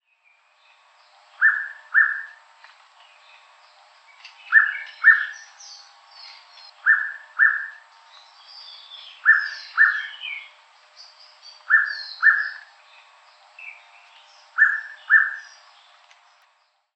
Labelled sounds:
Hooded Pitta (Pitta sordida)
- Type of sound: call
- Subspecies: mulleri
- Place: Rainforest Discovery Centre, Sabah, Malaysia
- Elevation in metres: 50
- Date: 2023-07-01 16:30